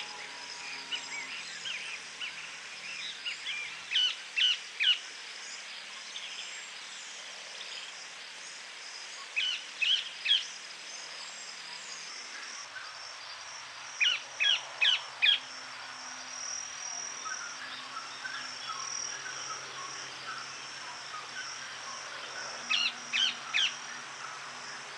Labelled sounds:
Black-hooded Antwren (Formicivora erythronotos)